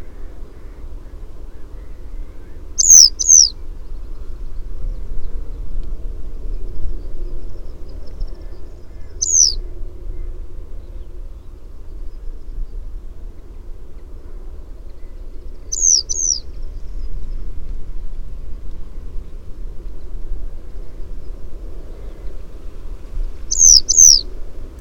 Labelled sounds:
Western Yellow Wagtail (Motacilla flava)
- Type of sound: call